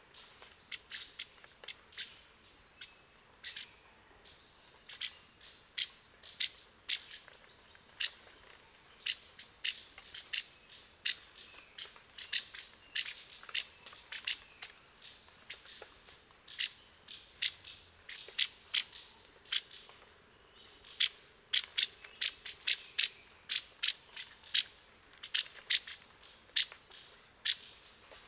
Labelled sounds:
Dusky-faced Tanager (Mitrospingus cassinii)
- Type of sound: call